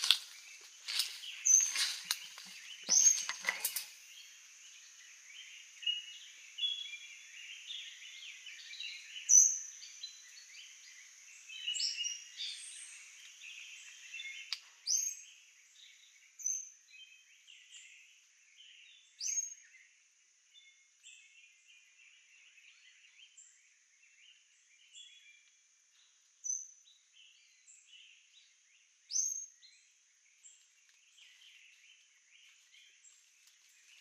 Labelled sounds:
Yellowish Flycatcher (Empidonax flavescens)
- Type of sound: call